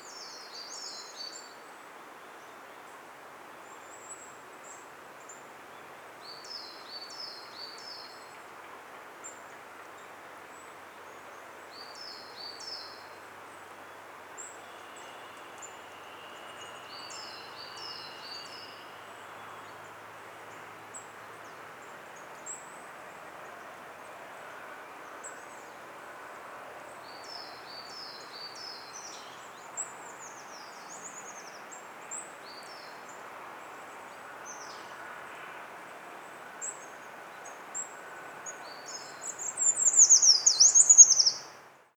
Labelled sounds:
Eurasian Treecreeper (Certhia familiaris)